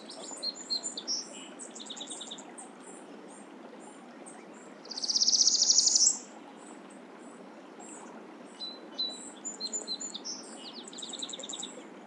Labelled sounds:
Northern Parula (Setophaga americana)
- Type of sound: song